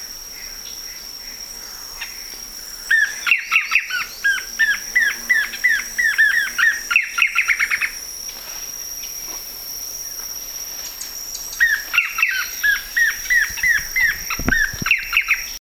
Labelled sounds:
Blackish Antbird (Cercomacroides nigrescens)
- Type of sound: song